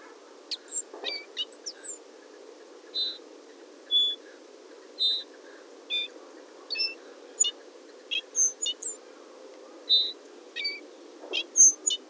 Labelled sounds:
Corsican Finch (Carduelis corsicana)